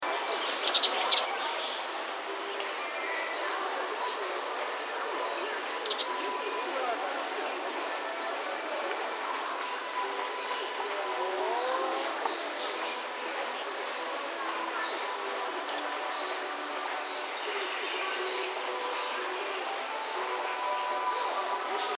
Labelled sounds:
Vinous-throated Parrotbill (Sinosuthora webbiana)
- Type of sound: call, song
- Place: Chengdu, Sichuan, China
- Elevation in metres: 480
- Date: 2013-05-20 06:30
- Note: In bamboo in a city park. Calls at the beginning followed by a couple of song phrases